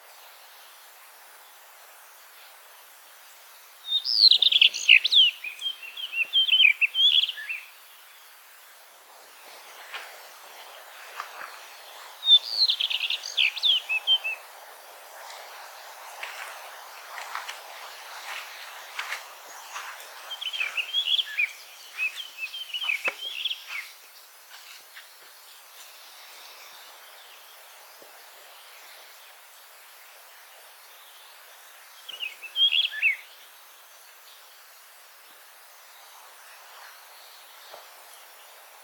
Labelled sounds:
Blue Rock Thrush (Monticola solitarius)
- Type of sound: song
- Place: Mourèze, Hérault, Occitanie, France
- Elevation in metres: 280
- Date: 2017-05-08 09:00